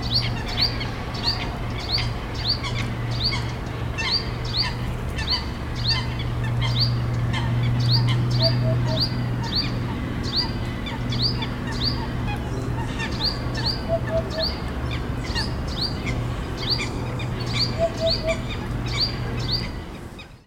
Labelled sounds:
Eurasian Hoopoe (Upupa epops)
- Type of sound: song